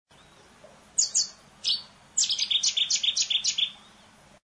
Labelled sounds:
Cetti's Warbler (Cettia cetti)
- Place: São Facundo, Abrantes, Portugal
- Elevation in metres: 125
- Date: 2012-04-15 10:00